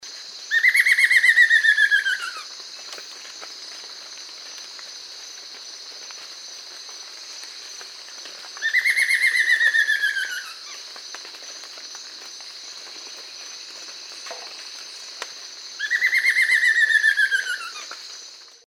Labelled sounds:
Amazonian Barred Woodcreeper (Dendrocolaptes certhia)
- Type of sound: song
- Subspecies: juruanus
- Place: Rio Javarí, AM. Reserva Natural Palmarí, Brazil
- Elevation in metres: 60
- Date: 2003-09-19 06:12
- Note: Terra firme forest. Same bird as in XC91240, after playback